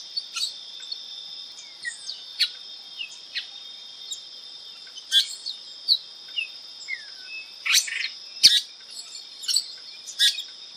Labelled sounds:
Pale Baywing (Agelaioides fringillarius)
- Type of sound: call
- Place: Euclides da Cunha, Bahia, Brazil
- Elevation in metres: 550
- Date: 2022-01-09 8:42